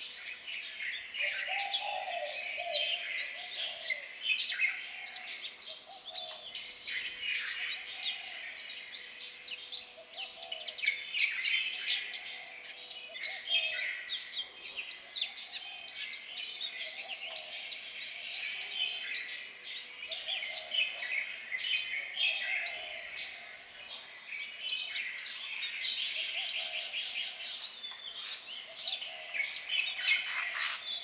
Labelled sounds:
Swinhoe's White-eye (Zosterops simplex)